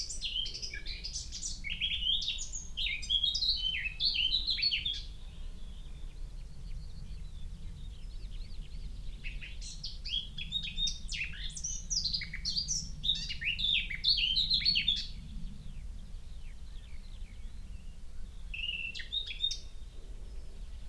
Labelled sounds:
Eurasian Blackcap (Sylvia atricapilla)
- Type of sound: song